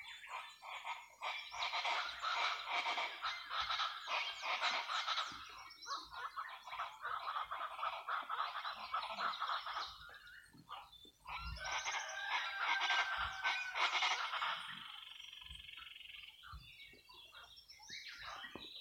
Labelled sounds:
Colombian Chachalaca (Ortalis columbiana)